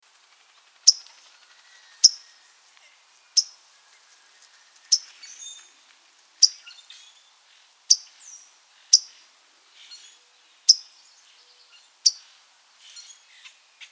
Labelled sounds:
Northern Waterthrush (Parkesia noveboracensis)
- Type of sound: call
- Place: Lafayette, Boulder, Colorado, United States
- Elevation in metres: 1600
- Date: 2014-05-13 08:07
- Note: A Northern Waterthrush at Greenlee Preserve